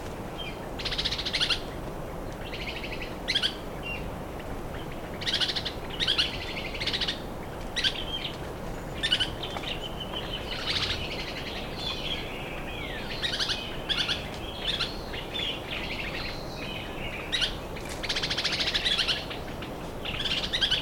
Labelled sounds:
Western Fire-eye (Pyriglena maura)